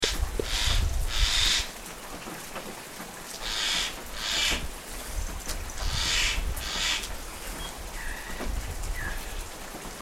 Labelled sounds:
Black-headed Jay (Garrulus lanceolatus)
- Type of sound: call
- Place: Jungle Lore Birding Lodge, Pangot, Uttarakhand, India
- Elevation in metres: 2000
- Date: 2011-01-31